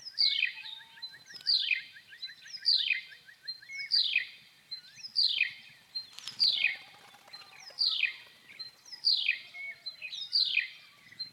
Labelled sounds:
Chirruping Wedgebill (Psophodes cristatus)
- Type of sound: song